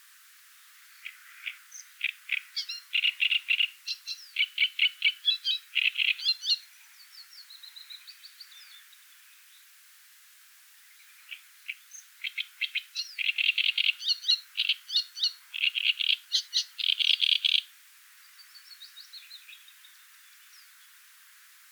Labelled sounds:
Great Reed Warbler (Acrocephalus arundinaceus)
- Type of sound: song